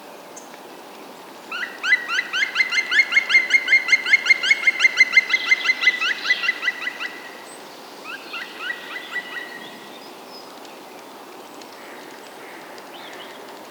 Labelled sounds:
Black Woodpecker (Dryocopus martius)
- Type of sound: flight call, song
- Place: Gemeinde Schlins (near Schlins), Feldkirch, Vorarlberg, Austria
- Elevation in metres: 600
- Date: 2021-03-06 10:55